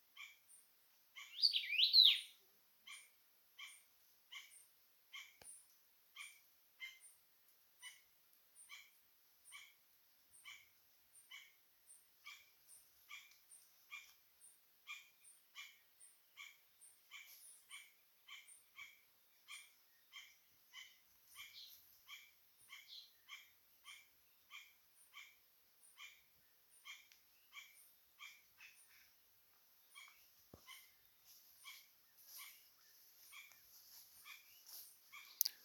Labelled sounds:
Puerto Rican Woodpecker (Melanerpes portoricensis)
- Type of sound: call